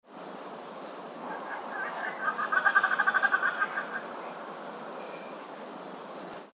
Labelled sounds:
Piping Hornbill (Bycanistes fistulator)
- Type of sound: call
- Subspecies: duboisi
- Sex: male
- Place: Sempaya, Semuliki National Park, Bundibugyo, Western Region, Uganda
- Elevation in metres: 700
- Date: 2015-03-08 08:01
- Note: Male featured in XC284261. Habitat: secondary evergreen forest, field